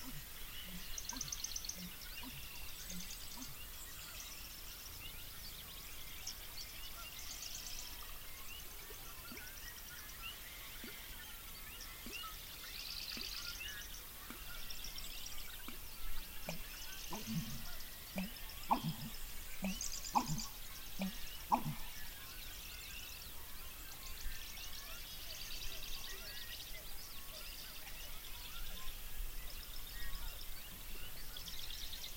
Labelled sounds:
American Bittern (Botaurus lentiginosus)
- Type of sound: pump-er-lunk